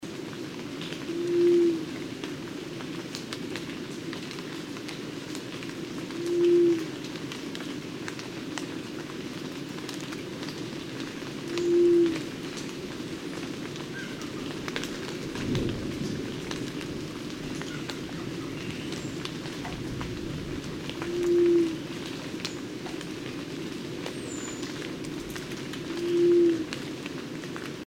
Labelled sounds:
White-faced Quail-Dove (Zentrygon albifacies)
- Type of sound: song
- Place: Campamento El Triunfo, Chiapas, Mexico
- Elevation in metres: 1900
- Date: 2015-03-24 15:55
- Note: in light rain with constant, distant thunder